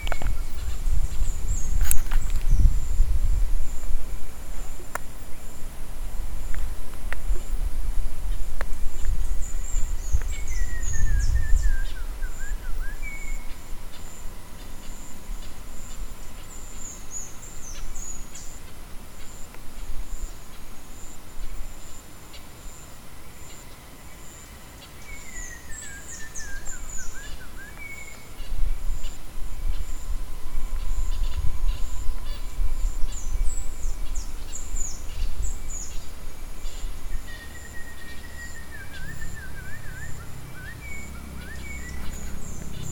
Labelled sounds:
Yellowish Bulbul (Hypsipetes everetti)
- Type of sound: song
- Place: Dinagat Island, Philippines
- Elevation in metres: 150
- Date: 2019-04-10 17:00